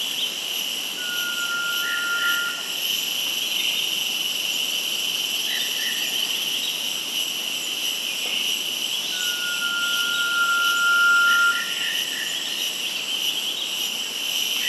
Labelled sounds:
Blue-banded Pitta (Erythropitta arquata)
- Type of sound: song